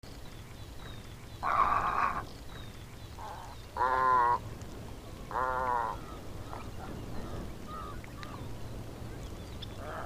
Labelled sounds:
Little Egret (Egretta garzetta)
- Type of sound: call
- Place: salinas de bonanza, sanlúcar de barrameda, cádiz, andalucía, Spain
- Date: 2016-06-18